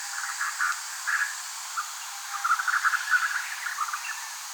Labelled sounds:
Little Greenbul (Eurillas virens)
- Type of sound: song
- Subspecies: zanzibarica
- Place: Unguja Ukuu (western part of Jozani NP_rarely visited_includes birds from just outside the forest), Tanzania
- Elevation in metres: 35
- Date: 2021-01-22 08:47